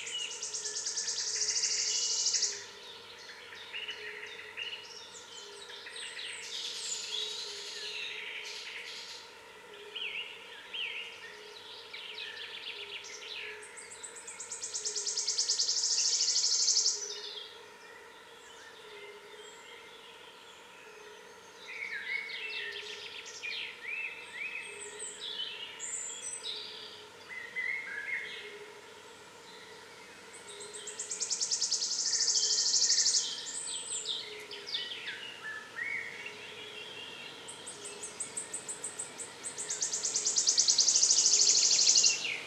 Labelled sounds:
Wood Warbler (Phylloscopus sibilatrix)
- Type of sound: song